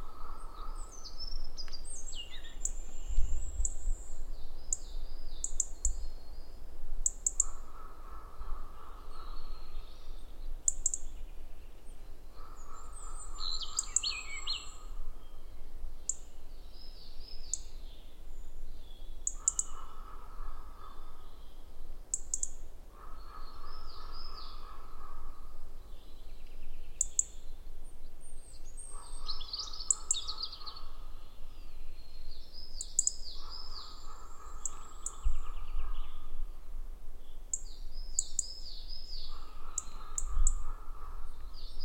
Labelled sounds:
European Robin (Erithacus rubecula)
- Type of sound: alarm call